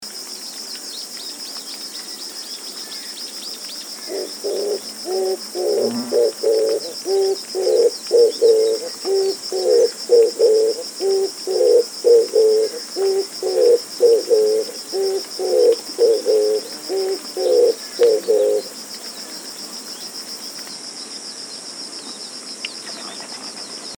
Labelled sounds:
Oriental Turtle Dove (Streptopelia orientalis)
- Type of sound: song
- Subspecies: stimpsoni
- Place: Ishigaki, Okinawa Prefecture, Japan
- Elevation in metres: 90
- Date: 2013-06-12 06:02